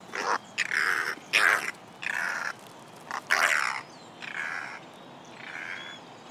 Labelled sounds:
Brown Noddy (Anous stolidus)
- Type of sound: call
- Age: adult
- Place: Bird Island, Seychelles
- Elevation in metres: 0
- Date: 2018-09-17 17:00
- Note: aerial mobbing over human